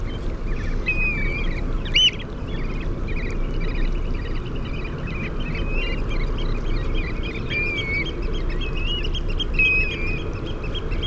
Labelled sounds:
Grey Plover (Pluvialis squatarola)
- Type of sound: call, flight call
- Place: Suffolk Coastal District, Suffolk, England, United Kingdom
- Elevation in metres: 0
- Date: 2003-08-23 06:12